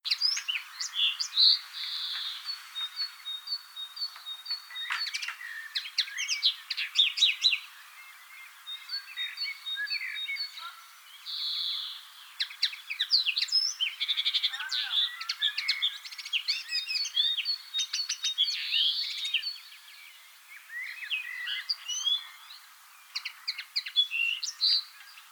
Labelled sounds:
Common Linnet (Linaria cannabina)
- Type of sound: song
- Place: Gedser, Danmarksgade, Denmark
- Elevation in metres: 8
- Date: 2010-05-08 16:37